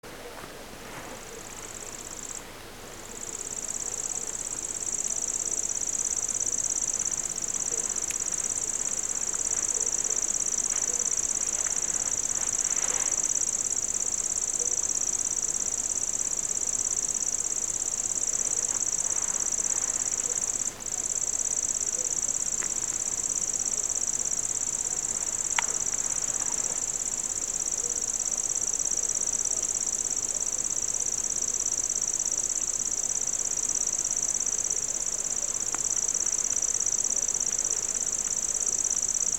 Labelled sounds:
Lanceolated Warbler (Locustella lanceolata)
- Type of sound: song
- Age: adult
- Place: Khonuu, Momskiy Natsional'nyy Ulus, Respublika Sakha (Yakutiya), Russian Federation
- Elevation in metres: 190
- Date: 2018-07-15 03:00